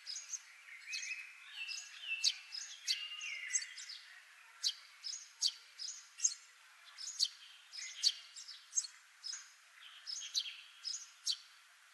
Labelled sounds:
Eurasian Tree Sparrow (Passer montanus)